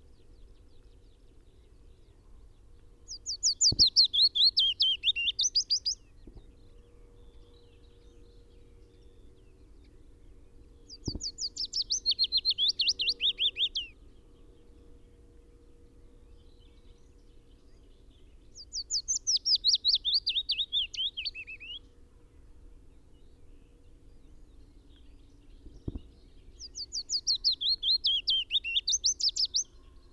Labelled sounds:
Willow Warbler (Phylloscopus trochilus)
- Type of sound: song